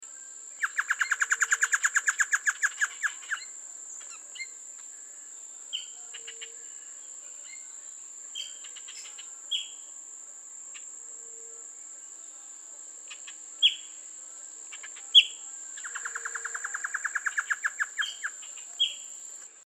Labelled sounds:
Great Antshrike (Taraba major)
- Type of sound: call
- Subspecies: major
- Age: adult
- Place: Puerto Ballivian, Trinidad, Bolivia
- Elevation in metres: 150
- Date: 2021-11-10 16:00